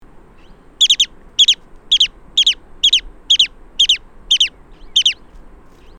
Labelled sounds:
Amazonian Inezia (Inezia subflava)
- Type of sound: song
- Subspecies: subflava
- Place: Cristalino Jungle Lodge, MT, Brazil
- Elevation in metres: 250
- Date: 2009-09-16 16:00